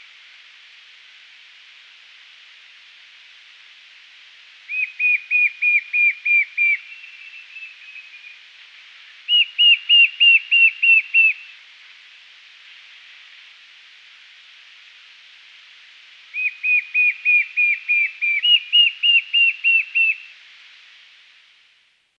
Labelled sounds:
White-shouldered Fire-eye (Pyriglena leucoptera)
- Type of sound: song